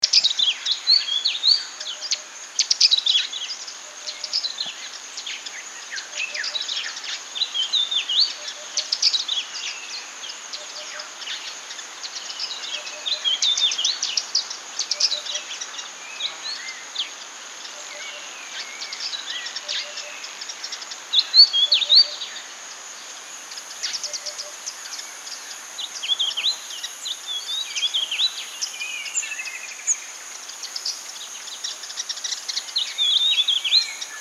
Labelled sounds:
Livingstone's Flycatcher (Erythrocercus livingstonei)
- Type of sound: song
- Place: Liwonde NP southern area, Machinga, Southern Region, Malawi
- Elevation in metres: 480
- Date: 2015-12-06 08:29